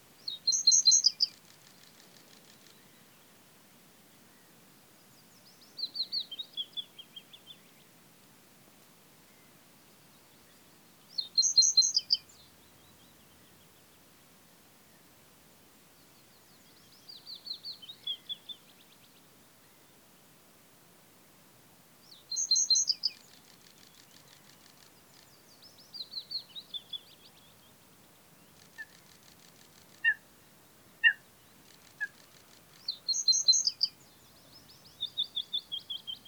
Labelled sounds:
Common Reed Bunting (Emberiza schoeniclus)
- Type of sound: song